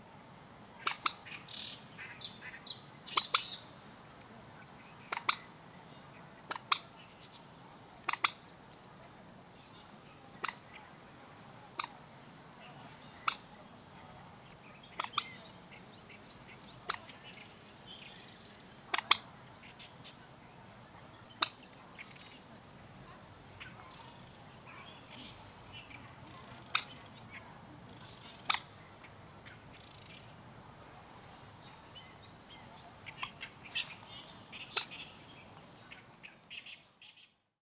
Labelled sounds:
Common Moorhen (Gallinula chloropus)
- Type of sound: call